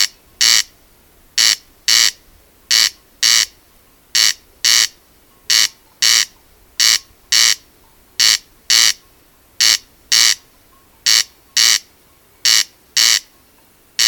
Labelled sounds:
Corn Crake (Crex crex)
- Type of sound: song